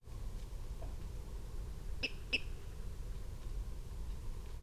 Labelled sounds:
Water Rail (Rallus aquaticus)
- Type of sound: nocturnal flight call, wingbeats
- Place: Knockabbey, Louth, County Louth, Ireland
- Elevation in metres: 40
- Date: 2023-05-14 03:30